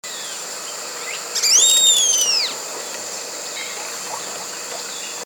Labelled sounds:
Plum-throated Cotinga (Cotinga maynana)
- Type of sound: song
- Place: Palmari Lodge, Atalaia do Norte City, Amazonas State, Brazil
- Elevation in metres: 100
- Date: 2012-10-14 14:30